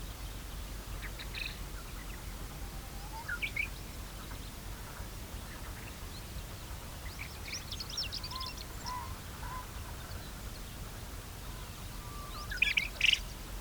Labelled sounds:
Japanese Quail (Coturnix japonica)
- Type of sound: song